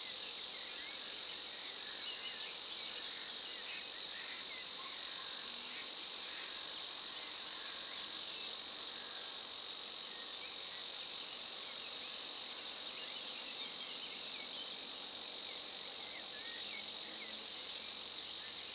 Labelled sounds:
Savi's Warbler (Locustella luscinioides)